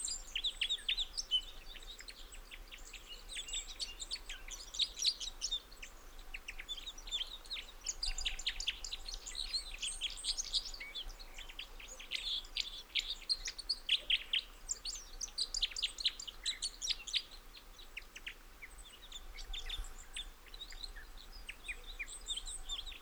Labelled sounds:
Red Crossbill (Loxia curvirostra)